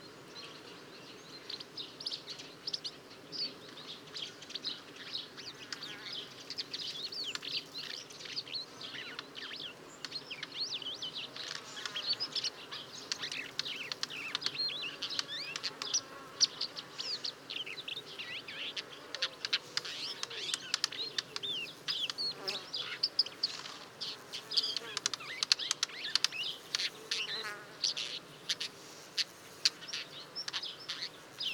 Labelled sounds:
Pied Wheatear (Oenanthe pleschanka)
- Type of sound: song
- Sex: male
- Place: Nordsachsen (near Arzberg), Leipzig, Sachsen, Germany
- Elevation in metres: 80
- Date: 2020-08-08 08:00
- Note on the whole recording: 2cy male